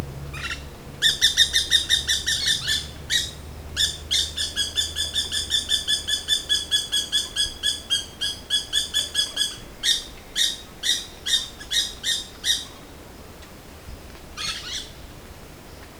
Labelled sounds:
Grey-breasted Parakeet (Pyrrhura griseipectus)
- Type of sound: call
- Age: adult
- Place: Guaramiranga, Ceará, Brazil
- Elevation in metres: 800
- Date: 2023-02-19 07:30